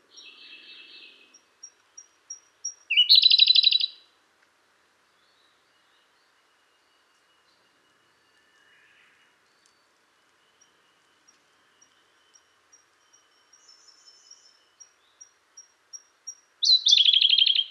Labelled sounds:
Siberian Blue Robin (Larvivora cyane)
- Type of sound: song